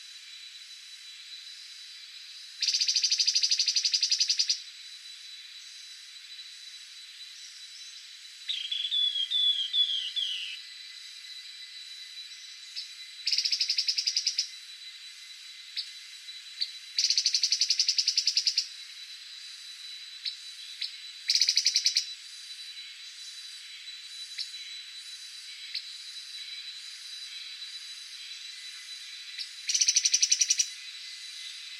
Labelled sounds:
Grey-headed Babbler (Stachyris poliocephala)
- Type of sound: call, song
- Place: Krung Ching, Nopphitam District, Nakhon Si Thammarat, Thailand
- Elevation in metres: 170
- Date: 2015-02-04 07:30